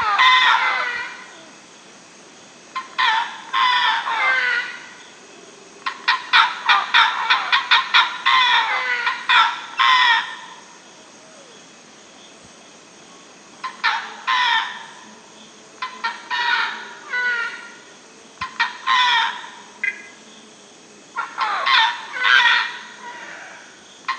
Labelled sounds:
Red-throated Caracara (Ibycter americanus)
- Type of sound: call